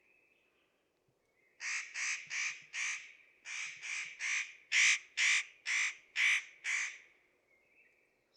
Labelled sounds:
Spotted Nutcracker (Nucifraga caryocatactes)
- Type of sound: flight call
- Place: Grande-Rivière Château, Jura, Bourgogne-Franche-Comté, France
- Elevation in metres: 1100
- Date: 2021-04-05 07:00